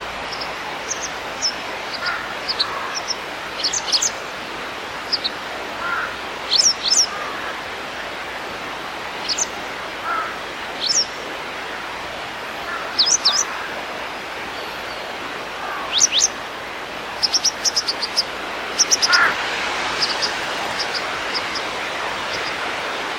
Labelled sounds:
White Wagtail (Motacilla alba)
- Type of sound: call, song
- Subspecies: alboides
- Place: Lulang, Xizang, China
- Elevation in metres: 2900
- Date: 2014-07-16 12:00